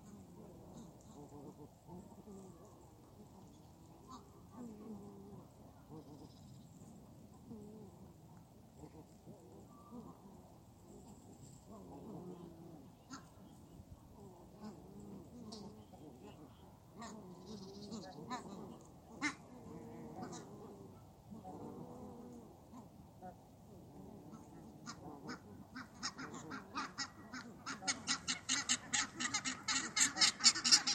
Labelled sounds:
Barnacle Goose (Branta leucopsis)
- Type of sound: call